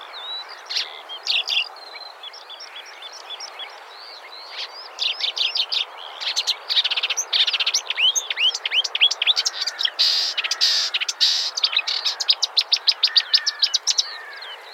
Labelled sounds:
Marsh Warbler (Acrocephalus palustris)
- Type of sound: song